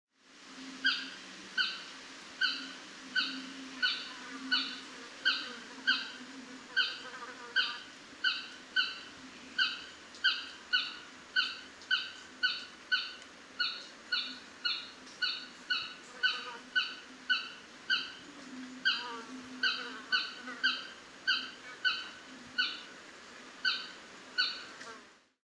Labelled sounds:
Saffron-crested Tyrant-Manakin (Neopelma chrysocephalum)